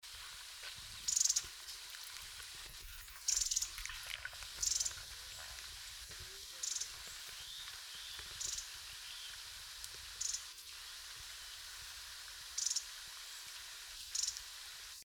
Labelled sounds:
Grey-bellied Tesia (Tesia cyaniventer)
- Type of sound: call
- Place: Sattal, Nainital, Uttarakhand, India
- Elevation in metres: 1300
- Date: 2016-04-04 13:00